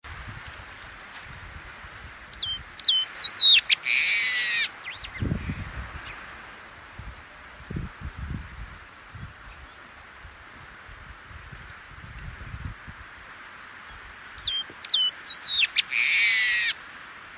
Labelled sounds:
Long-tailed Meadowlark (Leistes loyca)
- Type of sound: song
- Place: Estacion Biologica Juan Mazar Barnett, Lago Buenos Aires, Santa Cruz, Argentina
- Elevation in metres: 700
- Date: 2019-01-18 16:30
- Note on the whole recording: About 30ft away in grassy meadow on edge of steppe